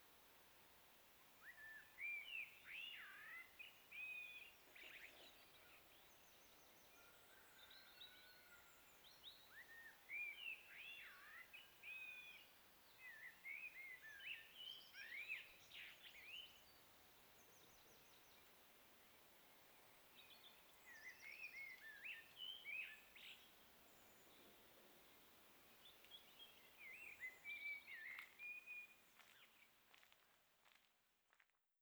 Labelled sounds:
Common Blackbird (Turdus merula)